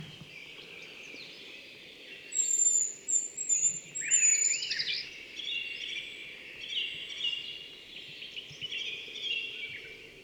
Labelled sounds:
Hazel Grouse (Tetrastes bonasia)
- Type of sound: song
- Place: Grande-Rivière Château, Jura, Bourgogne-Franche-Comté, France
- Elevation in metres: 1100
- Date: 2021-03-28 08:00